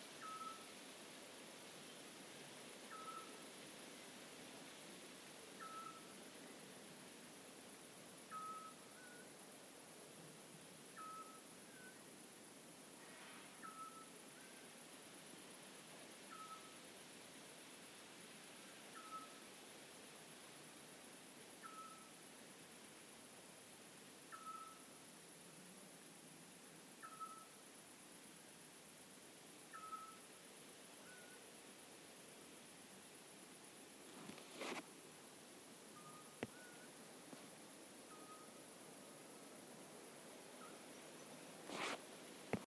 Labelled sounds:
Eurasian Scops Owl (Otus scops)
- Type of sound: call